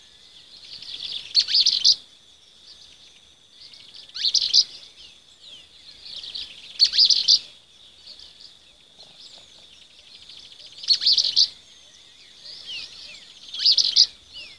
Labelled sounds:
Mouse-colored Tyrannulet (Phaeomyias murina)
- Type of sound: song